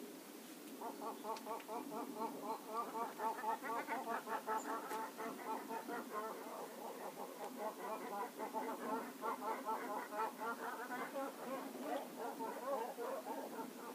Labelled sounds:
Great Cormorant (Phalacrocorax carbo)
- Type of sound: call
- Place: Le Teich, Gironde, Aquitaine, France
- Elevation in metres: 0
- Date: 2014-02-19 11:00